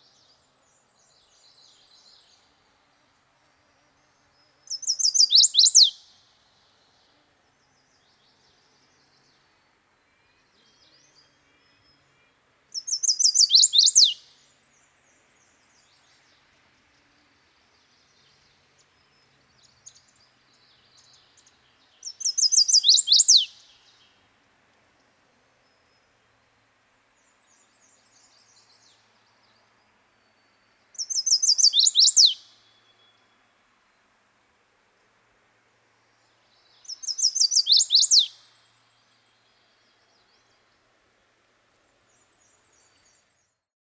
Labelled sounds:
Chestnut-sided Warbler (Setophaga pensylvanica)
- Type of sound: song